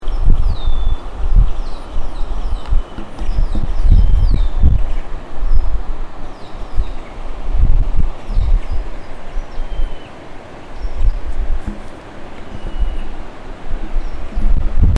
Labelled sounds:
Red-bellied Grackle (Hypopyrrhus pyrohypogaster)
- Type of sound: call
- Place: La Estrella, Antioquia, Colombia
- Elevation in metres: 2100
- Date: 2017-07-05 16:00
- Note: same flock as XC465697. but some minutes later